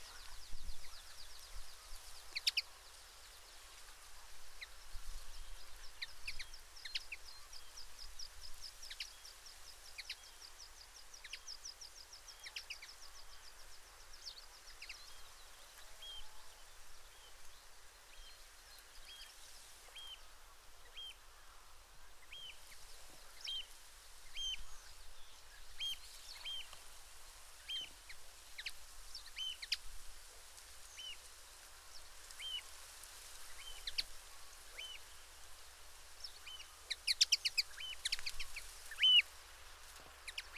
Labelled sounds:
Common Linnet (Linaria cannabina)
- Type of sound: song